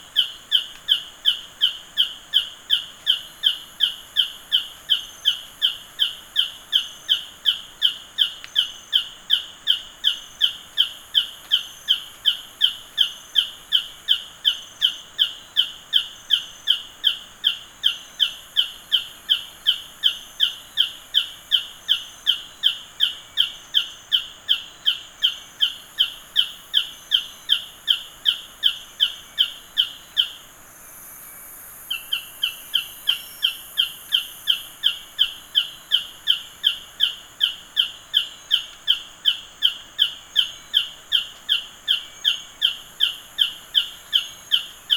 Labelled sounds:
Choco Tapaculo (Scytalopus chocoensis)
- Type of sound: song